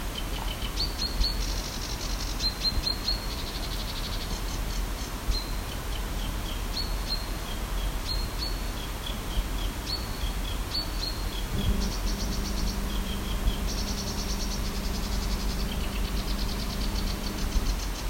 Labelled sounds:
Sedge Warbler (Acrocephalus schoenobaenus)
- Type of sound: song
- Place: Bergen, Bergen, Vestland, Norway
- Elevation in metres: 20
- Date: 2019-05-27 23:30
- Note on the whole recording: Bird singing by a small lake surrounded by trees, bushes and old grass etc